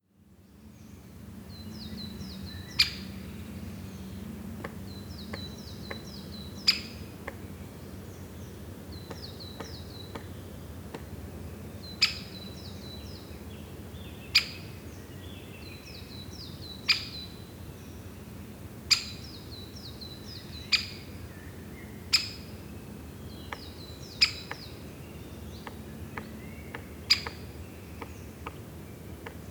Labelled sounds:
Great Spotted Woodpecker (Dendrocopos major)
- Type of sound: call
- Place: Naturpark Stromberg-Heuchelberg, Baden-Württemberg, Germany
- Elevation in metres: 400
- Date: 2020-04-03 17:30
- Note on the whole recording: Unattended recording from frequently used forest track in mixed forest. High-pass filter 75 Hz 48 dB. Equipment: Sony PCM-D100. Extract of XC589341. Not exact location